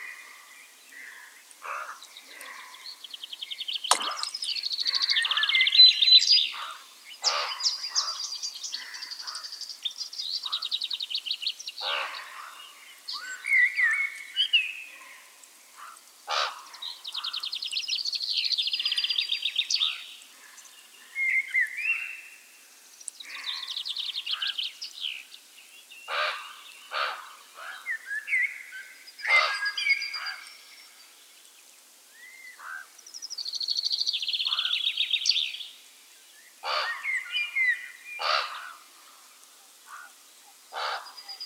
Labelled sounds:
Northern Raven (Corvus corax)
- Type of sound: call